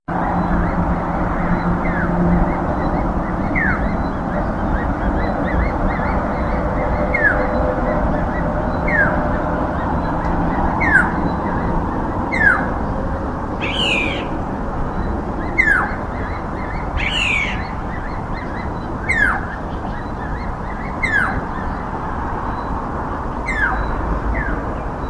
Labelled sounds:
Black-headed Oriole (Oriolus larvatus)
- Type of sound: call
- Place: South Ridge, Berea, Durban Metro, KwaZulu-Natal, South Africa
- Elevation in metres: 140
- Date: 2016-07-28 12:00
- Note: I was recording the Crowned Eagle calling during a display flight. The Oriole flew in and added his bit!